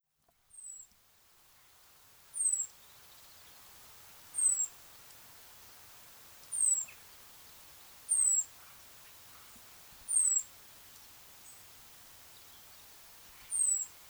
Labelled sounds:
European Robin (Erithacus rubecula)
- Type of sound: call, "tsiii"
- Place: Sant'Omero, TE, Italy
- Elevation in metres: 150
- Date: 2018-11-07 14:00